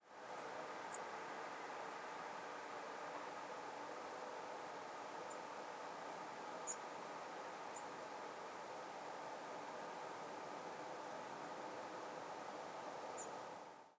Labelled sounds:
Song Thrush (Turdus philomelos)
- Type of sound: flight call
- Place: Monument A Georges Brugmann (near Jette), Bruxelles, Belgium
- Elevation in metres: 40
- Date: 2018-10-05 05:50